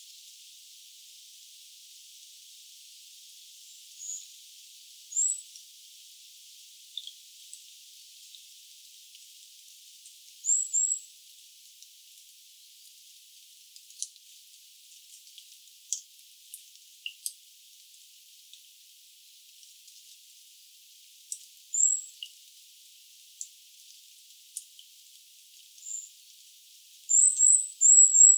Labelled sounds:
Goldcrest (Regulus regulus)
- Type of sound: call